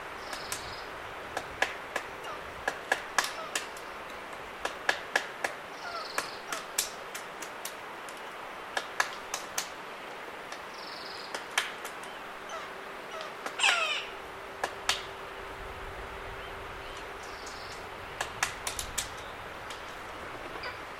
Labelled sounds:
Magellanic Woodpecker (Campephilus magellanicus)
- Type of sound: call
- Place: Curacautín, Malleco Province, Araucania, Chile
- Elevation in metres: 1000
- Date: 2012-10-14 17:00